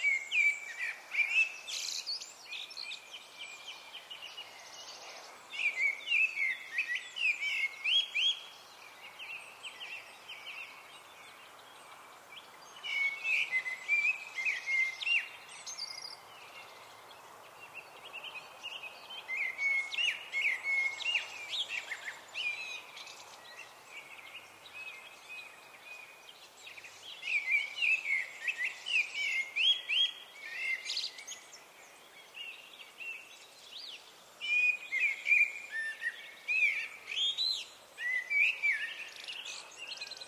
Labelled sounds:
Common Blackbird (Turdus merula)
- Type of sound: song